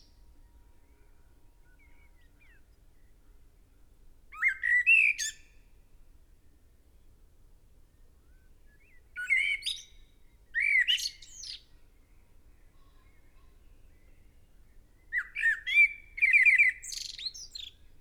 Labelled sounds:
Common Blackbird (Turdus merula)
- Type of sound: song